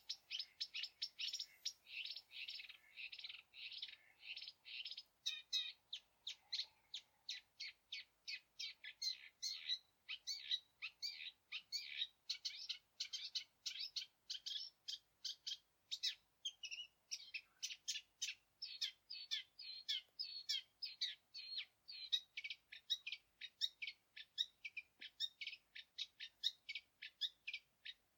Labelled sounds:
Eurasian Reed Warbler (Acrocephalus scirpaceus)
- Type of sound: song